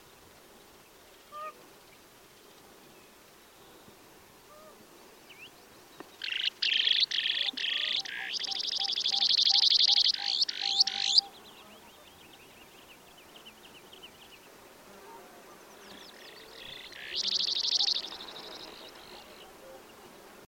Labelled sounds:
Broad-billed Sandpiper (Calidris falcinellus)
- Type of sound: song